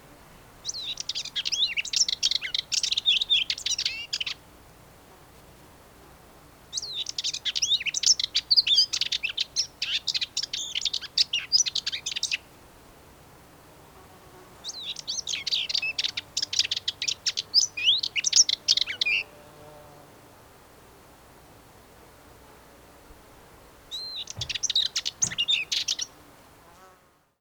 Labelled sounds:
Eastern Subalpine Warbler (Curruca cantillans)
- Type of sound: song